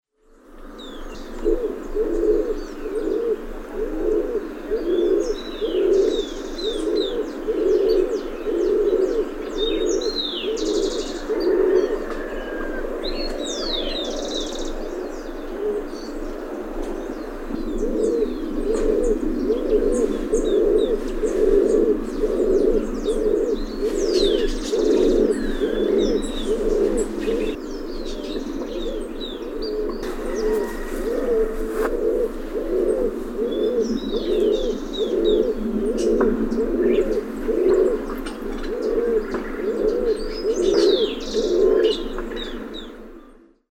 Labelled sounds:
Rock Dove (Columba livia)
- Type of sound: song
- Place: Pichincha: Guayllabamba, Ecuador
- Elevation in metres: 2140